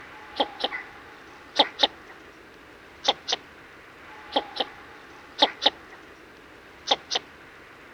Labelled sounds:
Northern Shoveler (Spatula clypeata)
- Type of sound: call, nocturnal flight call, song
- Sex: male
- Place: Arrondissement de Quimper (near Pont-Croix), Finistère, Bretagne, France
- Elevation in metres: 0
- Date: 2023-12-17 05:30